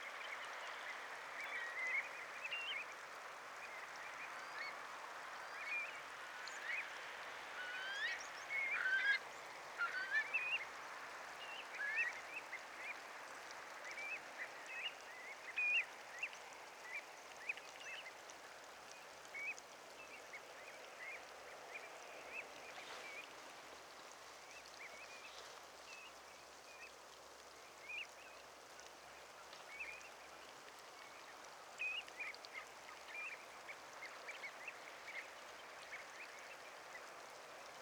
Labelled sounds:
Common Ringed Plover (Charadrius hiaticula)